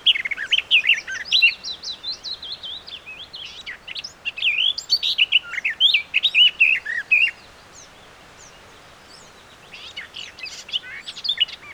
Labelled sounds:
Garden Warbler (Sylvia borin)